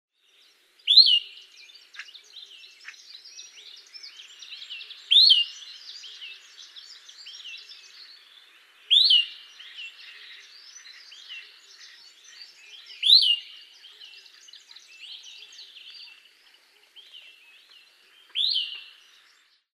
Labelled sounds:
Sombre Greenbul (Andropadus importunus)
- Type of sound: call
- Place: Grootvaderbosch Nature reserve, Western Cape, South Africa
- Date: 2017-09-28 07:00